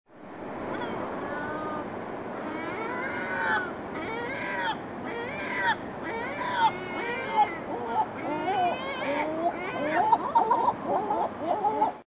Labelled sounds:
Yellow-legged Gull (Larus michahellis)
- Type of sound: call
- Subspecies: atlantis
- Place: Montaña Clara, Lanzarote, Las Palmas, Canary Islands, Spain
- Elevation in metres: 200
- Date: 2020-01-22 07:00